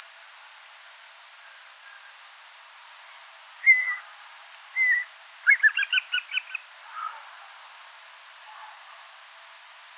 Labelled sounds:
Great Spotted Cuckoo (Clamator glandarius)
- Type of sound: nocturnal flight call
- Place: Aljarafe (near Sanlúcar la Mayor), Sevilla, Andalucía, Spain
- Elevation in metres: 140
- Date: 2023-02-06 01:10
- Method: in the hand